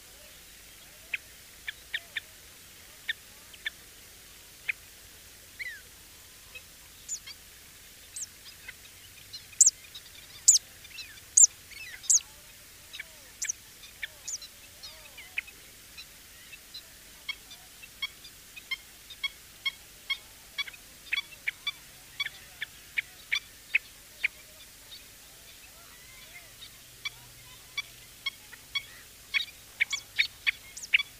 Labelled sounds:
Pied Avocet (Recurvirostra avosetta)
- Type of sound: call